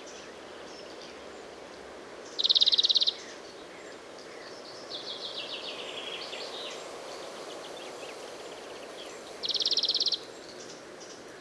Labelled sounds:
Eastern Bonelli's Warbler (Phylloscopus orientalis)
- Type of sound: song